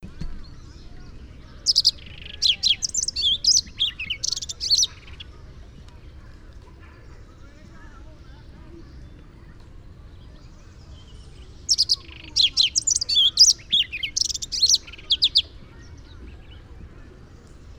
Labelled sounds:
Streaky Seedeater (Crithagra striolata)
- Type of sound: song
- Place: Naro Moru River Lodge, Kieni East, Nyeri County, Kenya
- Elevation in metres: 1900
- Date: 2022-11-17 10:00